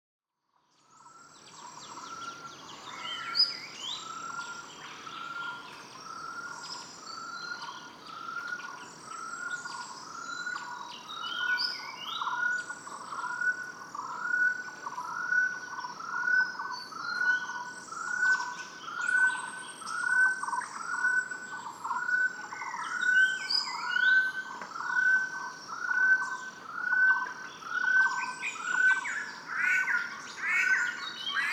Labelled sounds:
Malayan Partridge (Arborophila campbelli)
- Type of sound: song
- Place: Fraser's Hill, Pahang, Malaysia
- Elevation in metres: 1200
- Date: 2019-09-11 08:30